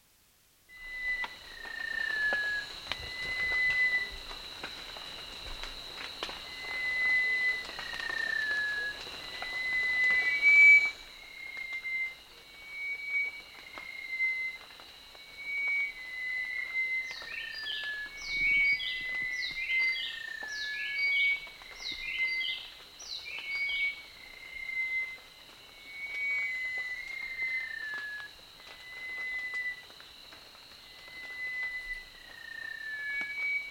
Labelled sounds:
Chestnut-breasted Wren (Cyphorhinus thoracicus)
- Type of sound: Dueto
- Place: Corregimiento de Bitaco, Finca Montebello, Chicoral, La Cumbre, Valle del Cauca, Colombia
- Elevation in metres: 2020